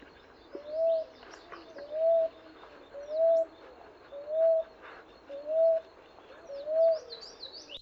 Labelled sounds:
Common Ground Dove (Columbina passerina)
- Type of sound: song
- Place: Guadalupe Hidalgo, Soledad Etla, Oaxaca, Mexico
- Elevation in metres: 1600
- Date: 2022-07-29 09:04